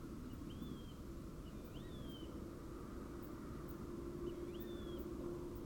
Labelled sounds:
Tawny Owl (Strix aluco)
- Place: Genappe, Belgium
- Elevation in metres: 110
- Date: 2023-08-23 03:27
- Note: Dans un jardin en bordure de champs à la campagne